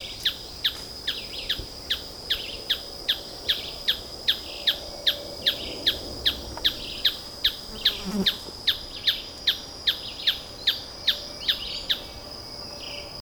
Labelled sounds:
Planalto Tapaculo (Scytalopus pachecoi)
- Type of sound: song
- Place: Cainguás, Misiones Province, Argentina
- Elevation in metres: 200
- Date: 2014-11-08 09:00
- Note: Un individuo vocalizando desde el estrato bajo o el suelo, a metros del borde de selva de un sendero del Balneario del Parque Provincial Cuña pirú. La vocalización se detuvo por la presencia de los observadores. En el sector se observaron parches de tacuaras Merostachys sp. probablemente clausenii y abundante Chusquea ramossissima. Selva Atlántica Interior. Misiones. Argentina